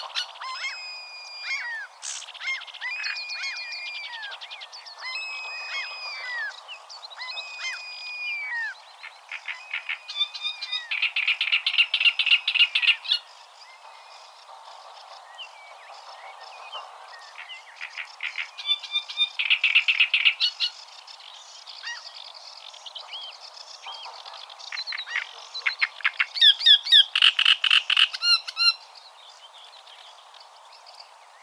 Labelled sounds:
Great Reed Warbler (Acrocephalus arundinaceus)
- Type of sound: song